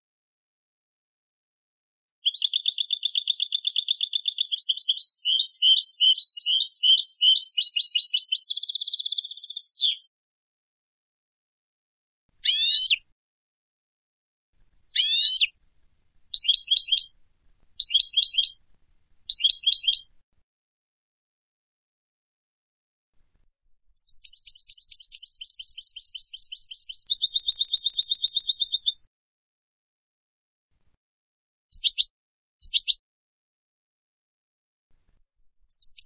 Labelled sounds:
European Goldfinch (Carduelis carduelis)
- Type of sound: song